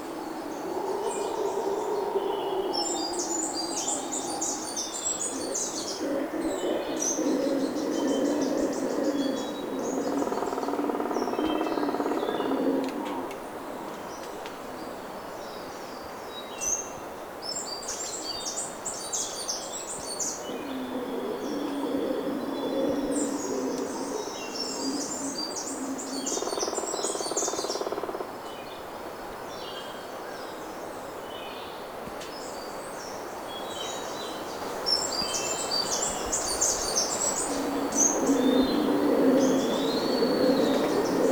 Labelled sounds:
Andean Emerald (Uranomitra franciae)
- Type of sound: song
- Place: Parque Regional Barbas-Bremen, Filandia, Quindio, Colombia
- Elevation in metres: 1800
- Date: 2013-01-22 08:30
- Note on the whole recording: Ref OHM255. Natural song. Distance to Mic: 15m. Male singing in middle strata, inside the forest. Low Montane Forest. Alouatta seniculus in the background